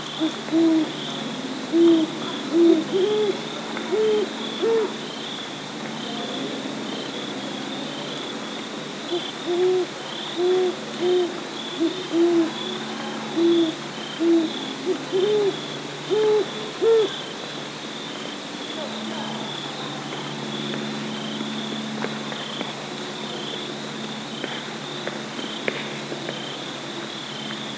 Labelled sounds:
Great Horned Owl (Bubo virginianus)
- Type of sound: song
- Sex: female, male
- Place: Bronson Canyon, Griffith Park, Los Angeles, Los Angeles County, California, United States
- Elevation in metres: 260
- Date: 2020-01-05 18:28
- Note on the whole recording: Male-female duet in an open canyon with chaparral at the bottom and coast live oak, California bay, California sycamore, and non-native pines on the bottom. Human voices and footsteps are also audible. Equipment: Sony PCM-M10 and a Sennheiser ME67